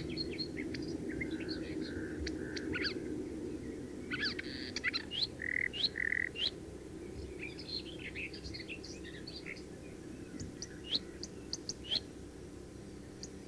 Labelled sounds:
Marsh Warbler (Acrocephalus palustris)
- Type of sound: song